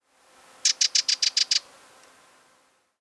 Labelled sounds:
Sardinian Warbler (Curruca melanocephala)
- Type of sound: call
- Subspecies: melanocephala
- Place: Metlaoui, Gafsa, Tunisia
- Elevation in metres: 240
- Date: 2016-02-10 10:50